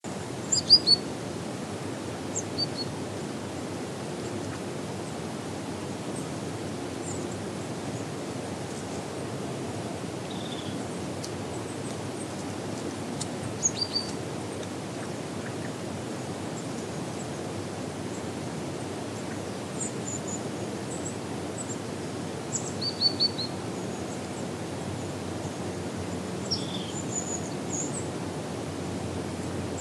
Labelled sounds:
Great Tit (Parus major)
- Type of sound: call
- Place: Germany Augsburg, Siebentischwald, (Maglaue), Germany
- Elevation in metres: 500
- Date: 2012-11-15